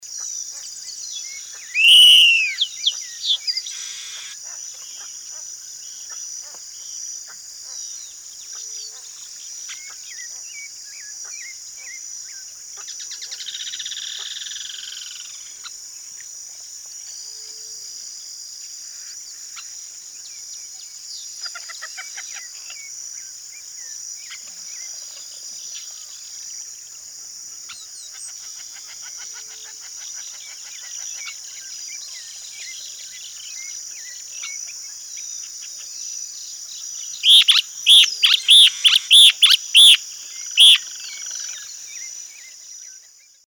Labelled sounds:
Yellow-bellied Elaenia (Elaenia flavogaster)
- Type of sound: call, daytime song
- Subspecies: flavogaster
- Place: Reserva Ecológica de Guapiaçu, RJ, Brazil
- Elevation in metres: 30
- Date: 2006-11-02 16:52
- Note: Wetland. Single bird. One call and one song